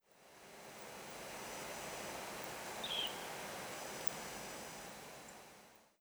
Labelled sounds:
Dunlin (Calidris alpina)
- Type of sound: nocturnal flight call
- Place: Baix Ebre (near L'Ametlla de Mar), Tarragona, Catalunya, Spain
- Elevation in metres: 20
- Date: 2023-11-13 02:42